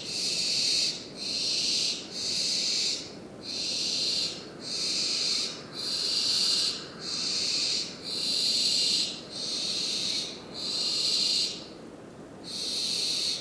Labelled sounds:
Western Barn Owl (Tyto alba)